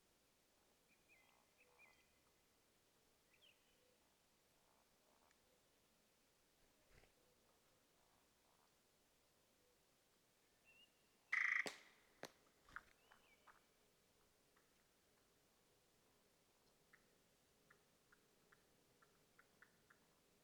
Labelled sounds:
European Nightjar (Caprimulgus europaeus)